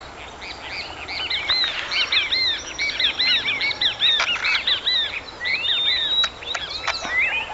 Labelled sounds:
Great Kiskadee (Pitangus sulphuratus)
- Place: Bachaquero, Venezuela
- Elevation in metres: 15
- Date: 2011-03-14